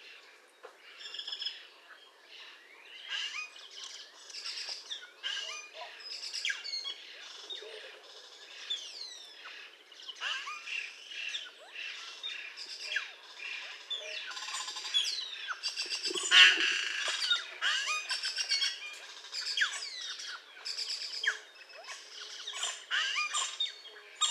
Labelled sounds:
Mexican Cacique (Cassiculus melanicterus)
- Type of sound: call